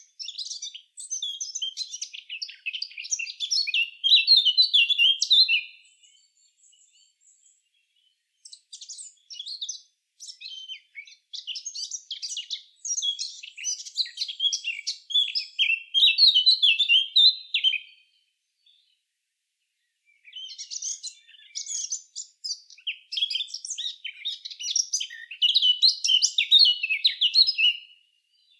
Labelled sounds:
Eurasian Blackcap (Sylvia atricapilla)
- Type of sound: song